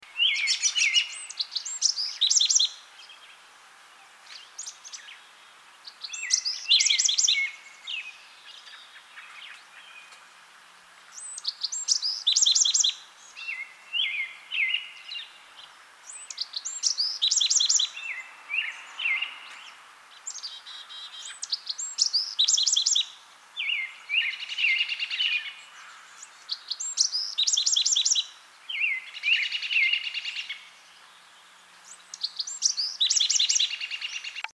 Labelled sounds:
Bewick's Wren (Thryomanes bewickii)
- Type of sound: song
- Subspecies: calophonus
- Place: Seattle, King County, Washington, United States
- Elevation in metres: 70
- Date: 2015-06-20 07:28